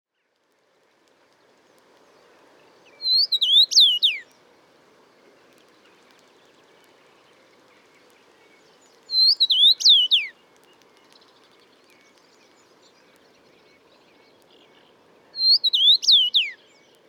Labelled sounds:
Common Rosefinch (Carpodacus erythrinus)
- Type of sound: song
- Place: Biebrza National Park, Poland
- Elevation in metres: 110
- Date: 2016-05-11 16:43